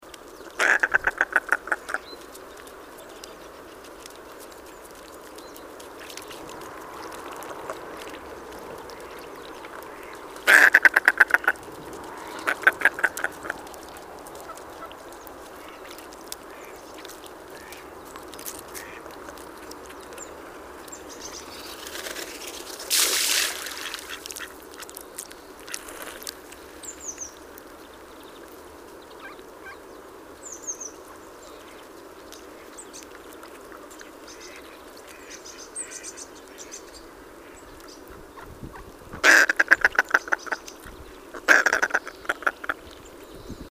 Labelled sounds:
Common Merganser (Mergus merganser)
- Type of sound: call female
- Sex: female
- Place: Jeziorko Wilanowskie, Poland
- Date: 2012-02-12 13:30